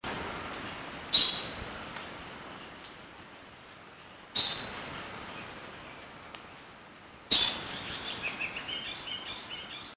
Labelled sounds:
Sri Lanka Blue Magpie (Urocissa ornata)
- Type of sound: call
- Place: Sinharaja, Sri Lanka
- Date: 2000-03-05